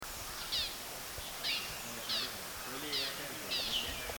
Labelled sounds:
Black-throated Munia (Lonchura kelaarti)
- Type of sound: call
- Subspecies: jerdoni
- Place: Molem National Park, Goa, India
- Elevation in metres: 70
- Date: 2010-01-11 10:00